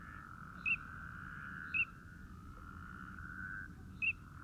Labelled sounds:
Eurasian Teal (Anas crecca)
- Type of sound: call, flight call
- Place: Bayandelger, Töv, Mongolia
- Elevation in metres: 1300
- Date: 2023-05-23 2:43